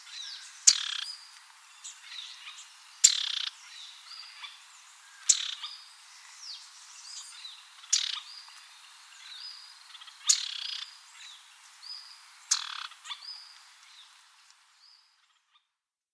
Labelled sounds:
Rufous-capped Spinetail (Synallaxis ruficapilla)
- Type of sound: call
- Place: Parque Estadual Intervales, SP, Brazil
- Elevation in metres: 800
- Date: 2016-09-11 09:00